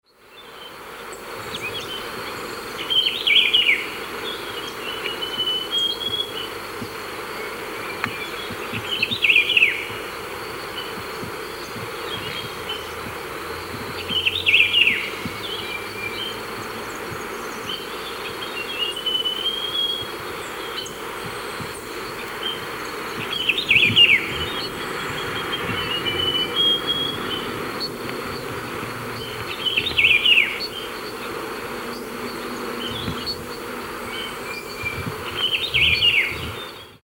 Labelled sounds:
Rufous-browed Peppershrike (Cyclarhis gujanensis)
- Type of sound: song
- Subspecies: contrerasi
- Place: Zamora-Chinchipe: Loja-Zamora road at Río San Francisco, Ecuador
- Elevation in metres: 2000
- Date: 1995-12-15